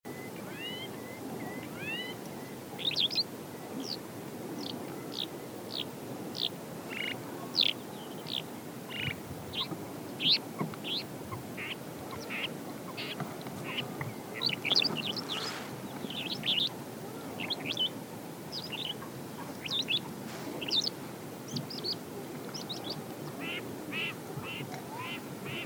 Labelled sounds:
Tibetan Lark (Melanocorypha maxima)
- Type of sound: song
- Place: Sichuan; Flower Lake on the edge of the Tibetan Plateau, nr Ruo Er Gai, China
- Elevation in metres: 3400
- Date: 2012-05-29 11:32
- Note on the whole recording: Singing from an estimated 200-400m above the ground: the flight song lasts for a considerable time (probably 5-10 minutes) and includes much mimicry. This cut is the second half of a two part recording - the first part is XC110990